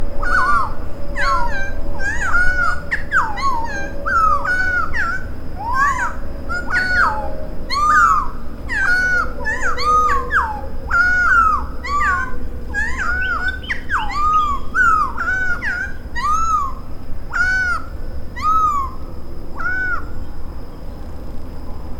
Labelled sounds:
New Guinea Friarbird (Philemon novaeguineae)
- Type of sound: duet
- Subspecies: novaeguineae
- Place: Waigani, Port Moresby, National Capital District, Papua New Guinea
- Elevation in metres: 60
- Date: 2019-11-01 09:30
- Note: First couple of notes were missed. Garden in Waigani where this pair was observed moving among large Rain trees. Some background traffic noise